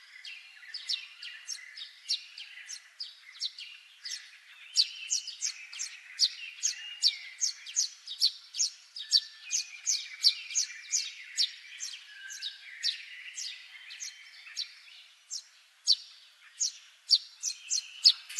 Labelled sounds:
Eurasian Tree Sparrow (Passer montanus)